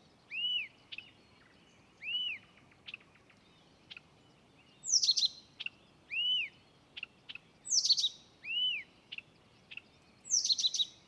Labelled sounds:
Blyth's Reed Warbler (Acrocephalus dumetorum)
- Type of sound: song